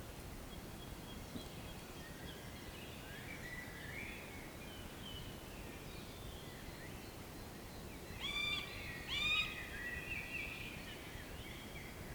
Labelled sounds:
Middle Spotted Woodpecker (Dendrocoptes medius)
- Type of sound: song